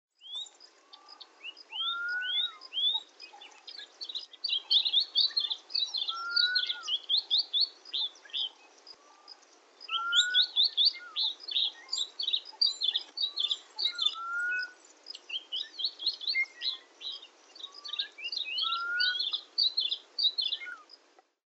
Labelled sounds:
Black Cuckoo (Cuculus clamosus)
- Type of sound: song
- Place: near Choma, Zambia
- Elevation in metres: 1000
- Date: 2009-01-31